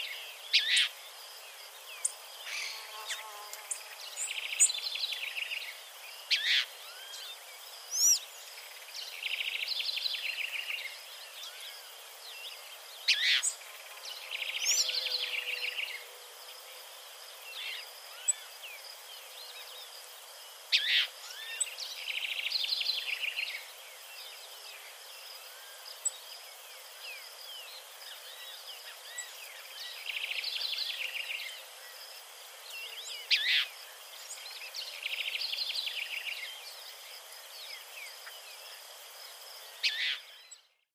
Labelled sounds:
Lesser Elaenia (Elaenia chiriquensis)
- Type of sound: call
- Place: Serra do Cipo, Minas Gerais, Brazil
- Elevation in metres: 950
- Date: 2016-09-29 09:30